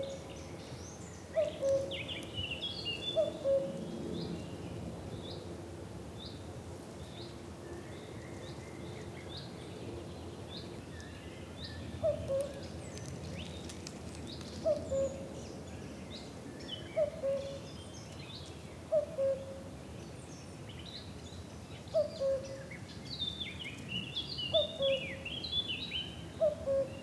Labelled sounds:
Common Cuckoo (Cuculus canorus)